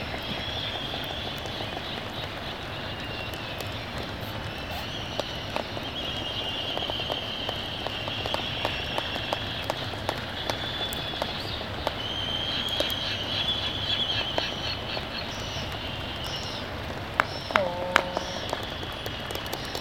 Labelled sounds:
Laysan Albatross (Phoebastria immutabilis)